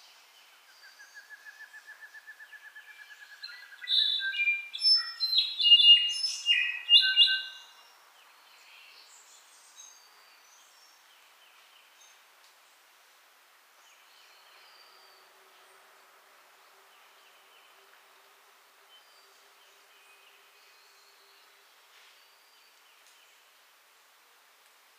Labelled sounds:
Slate-colored Solitaire (Myadestes unicolor)
- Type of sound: song